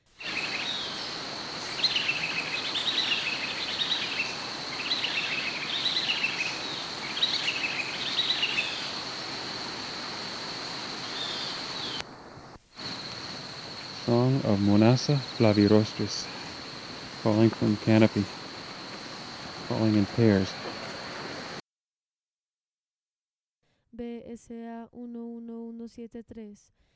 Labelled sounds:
Yellow-billed Nunbird (Monasa flavirostris)
- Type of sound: song
- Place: Meta, Cabuyaro, Colombia
- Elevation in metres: 488
- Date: 1994-10-31